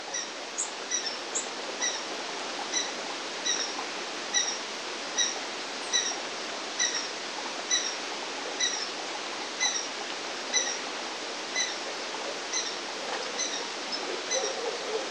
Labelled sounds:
Brazilian Ruby (Clytolaema rubricauda)
- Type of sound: song
- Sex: male
- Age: adult
- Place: Rio do Sul, Rio do Sul, State of Santa Catarina, Brazil
- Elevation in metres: 650
- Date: 2022-05-21 08:00